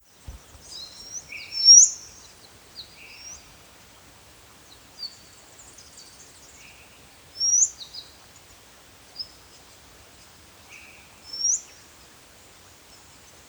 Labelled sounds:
Australian Golden Whistler (Pachycephala pectoralis)
- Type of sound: call
- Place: Latrobe, Latrobe Council, Tasmania, Australia
- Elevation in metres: 20
- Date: 2017-03-15 18:55